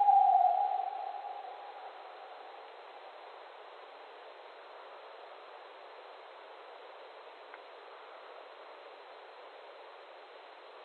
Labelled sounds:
Tawny Owl (Strix aluco)
- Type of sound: song